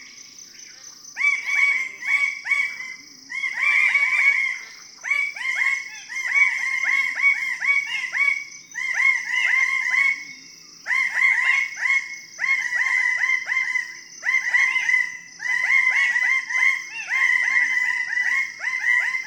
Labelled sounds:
Red Bird-of-paradise (Paradisaea rubra)
- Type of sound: song